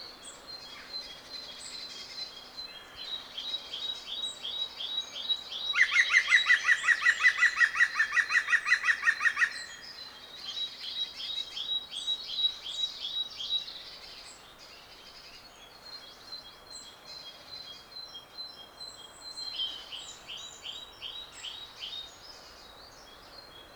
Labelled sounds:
European Green Woodpecker (Picus viridis)
- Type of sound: song